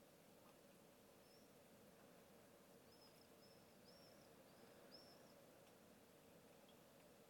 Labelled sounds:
Common Swift (Apus apus)
- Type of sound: flight call, nocturnal flight call
- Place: Coudray, Mayenne, Pays de la Loire, France
- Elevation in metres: 70
- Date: 2000-04-28 00:30